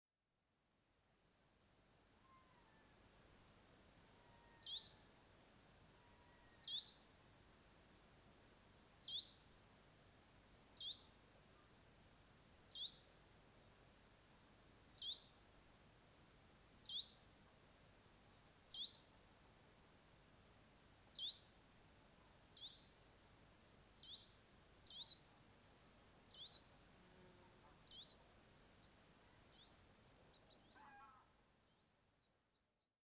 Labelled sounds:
Eurasian Siskin (Spinus spinus)
- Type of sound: call
- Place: Rùm, Highland Council, Scotland, United Kingdom
- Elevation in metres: 10
- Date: 2021-07-24 04:59